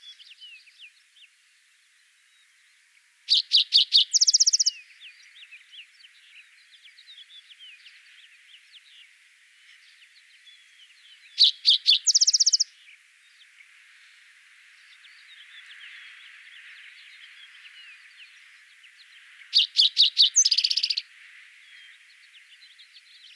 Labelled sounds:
Spotted Towhee (Pipilo maculatus)
- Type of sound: song